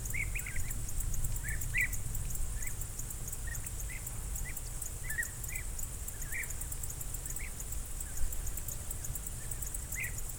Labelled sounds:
European Bee-eater (Merops apiaster)